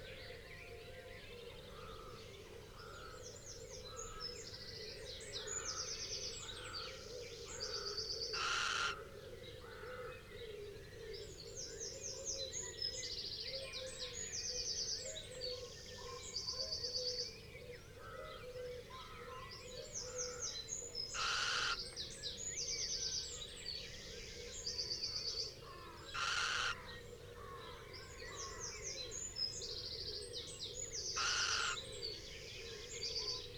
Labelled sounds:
Little Owl (Athene noctua)
- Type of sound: call